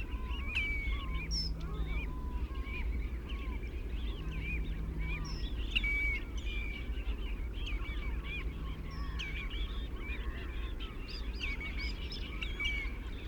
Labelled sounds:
Black-headed Gull (Chroicocephalus ridibundus)
- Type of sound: call